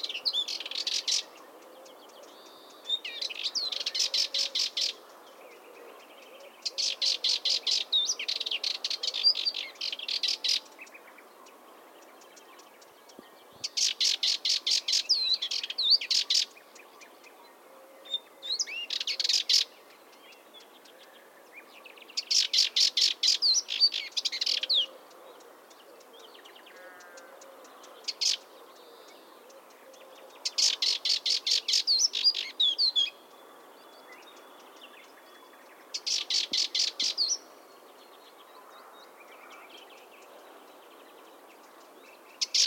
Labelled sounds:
Sardinian Warbler (Curruca melanocephala)